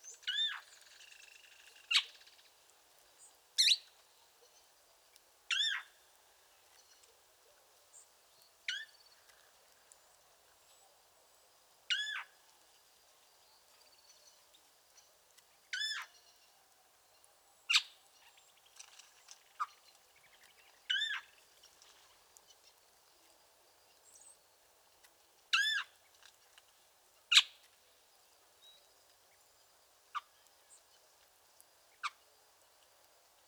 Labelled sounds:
Blue Mockingbird (Melanotis caerulescens)